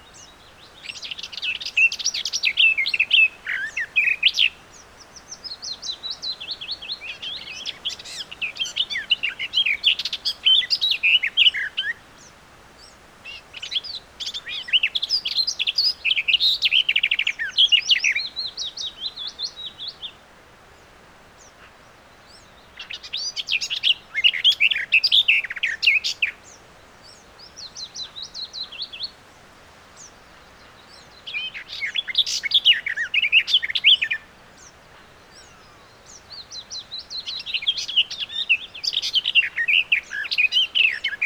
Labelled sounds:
Garden Warbler (Sylvia borin)